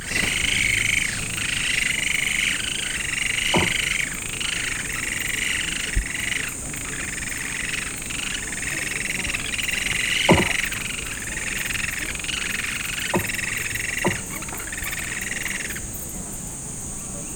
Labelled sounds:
White-eared Jacamar (Galbalcyrhynchus leucotis)
- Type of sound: song
- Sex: female, male
- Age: adult
- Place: Barranca (near San Lorenzo), Datem del Marañón Province, Loreto, Peru
- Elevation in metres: 130
- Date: 2022-11-06 16:00